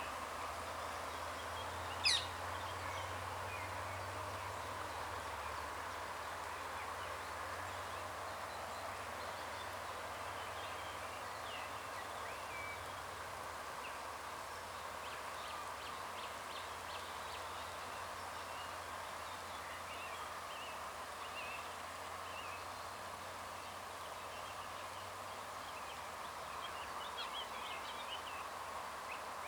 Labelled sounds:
Rose-ringed Parakeet (Psittacula krameri)